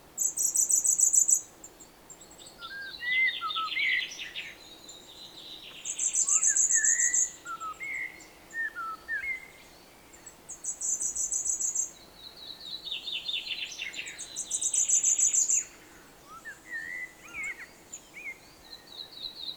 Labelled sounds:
Goldcrest (Regulus regulus)
- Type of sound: call